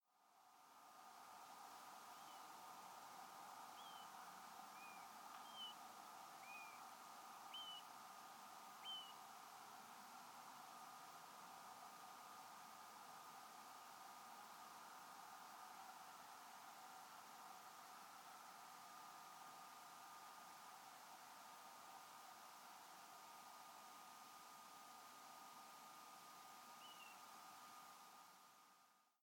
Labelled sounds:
European Golden Plover (Pluvialis apricaria)
- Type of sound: nocturnal flight call
- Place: Panazol, Haute-Vienne, Nouvelle-Aquitaine, France
- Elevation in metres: 300
- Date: 2023-11-25 01:20